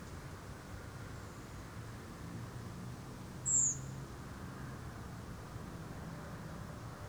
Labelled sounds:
Redwing (Turdus iliacus)
- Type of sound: call, flight call, nocturnal flight call
- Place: Arrondissement de la Rochelle (near Saint-Xandre), Charente-Maritime, Nouvelle-Aquitaine, France
- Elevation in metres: 20
- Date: 2023-11-01 3:40